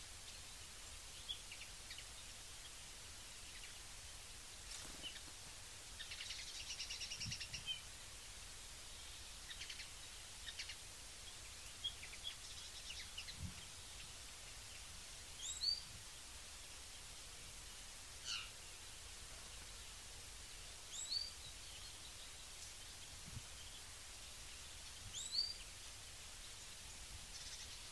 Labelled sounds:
Common Linnet (Linaria cannabina)